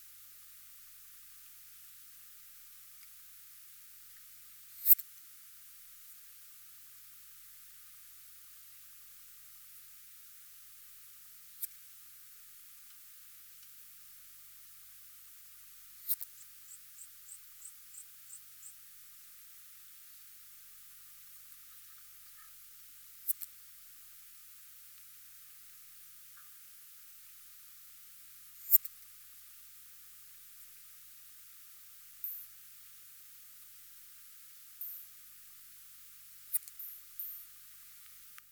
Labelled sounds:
Poecilimon affinis
- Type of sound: calling song
- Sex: male
- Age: adult
- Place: Sofija, Pirin-Geb. bei Damjanika (23° 25' E, 41° 45' N), elev. 2000 m, coll. K.-G. & M. Heller, location: loc_HEL01030, Bulgaria
- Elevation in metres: 2000
- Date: 2001-07-27
- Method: studio recording
- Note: original filename: POAF0120.wav